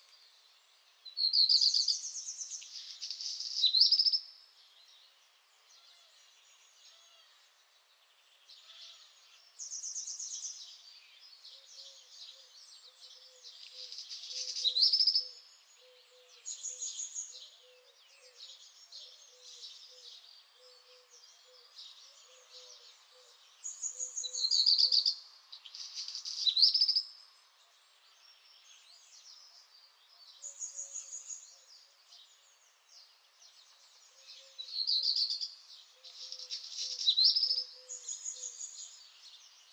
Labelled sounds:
Black Redstart (Phoenicurus ochruros)
- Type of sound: song